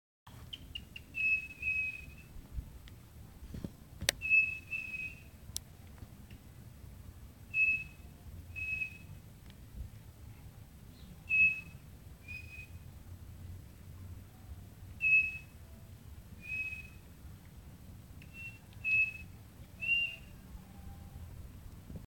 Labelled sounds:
White-bellied Nothura (Nothura boraquira)
- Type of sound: song
- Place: Gravado no Olho Dagua Mago-Pão de Açúcar-Alagoas-Brasil, Brazil
- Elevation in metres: 500
- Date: 2012-06-10 08:00
- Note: Codorniz. Tinham várias cantando